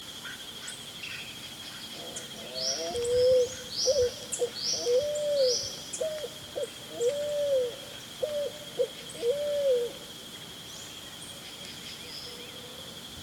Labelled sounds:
Picazuro Pigeon (Patagioenas picazuro)
- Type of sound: song
- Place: Carmo road, Rio de Janeiro, Brazil
- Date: 2004-07-28 06:00
- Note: ID certainty 90%. (Archiv. tape 325 side A track 28 seq. B)